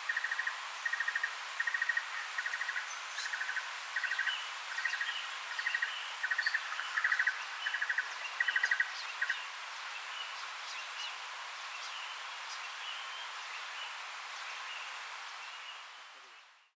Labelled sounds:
Western Tinkerbird (Pogoniulus coryphaea)
- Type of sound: song